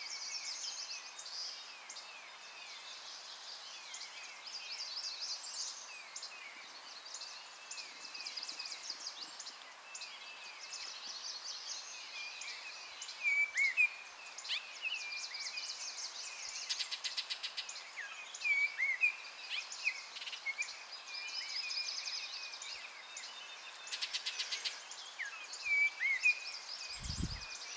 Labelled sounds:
Baltimore Oriole (Icterus galbula)
- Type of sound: dawn song